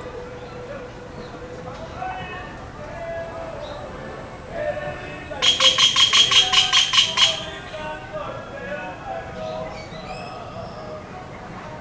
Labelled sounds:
Great-tailed Grackle (Quiscalus mexicanus)